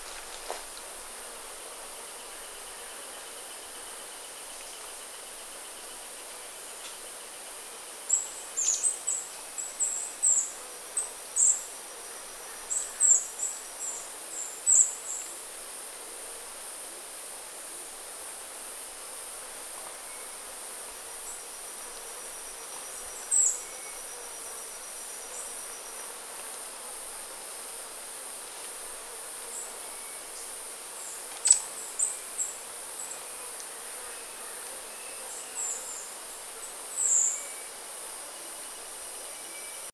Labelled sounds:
Red-breasted Pygmy Parrot (Micropsitta bruijnii)
- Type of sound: call